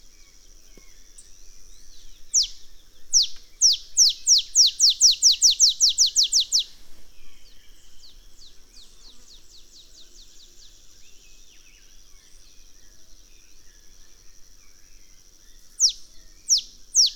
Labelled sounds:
Olive Sparrow (Arremonops rufivirgatus)
- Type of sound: song
- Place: Matías Romero Avendaño, Oaxaca, Mexico
- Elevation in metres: 110
- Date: 2013-07-17 10:00
- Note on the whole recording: Tascam DR05 et Parabole Telinga mono - amplified x6 with Audacity. Mexico, Rancho Quatro Hermanos le 13 juillet 2013. Avec Manuel Grosselet